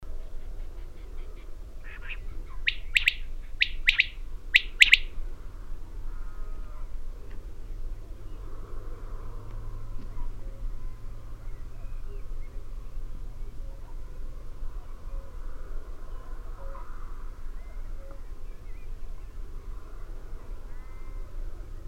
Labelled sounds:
Common Quail (Coturnix coturnix)
- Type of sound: call
- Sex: male
- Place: Ryedale District (near Helperthorpe), North Yorkshire, England, United Kingdom
- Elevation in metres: 100
- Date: 2010-06-10 04:43
- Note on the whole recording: Common quail calling ... parabolic